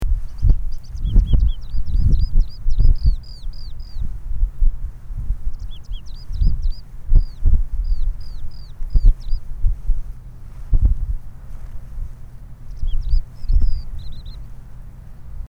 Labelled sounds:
Eurasian Skylark (Alauda arvensis)
- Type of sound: song
- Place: Aberdeen, Aberdeen City, Scotland, United Kingdom
- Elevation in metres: 20
- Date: 2022-04-25 15:00
- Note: Song delivered from ground by bird at edge of golf course